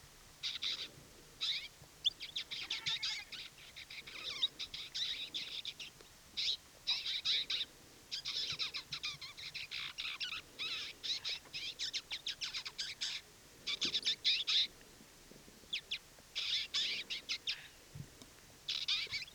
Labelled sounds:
Twite (Linaria flavirostris)
- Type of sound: song
- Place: Chandmani, Khovd, Mongolia
- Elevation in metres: 3000
- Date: 2022-08-30 14:00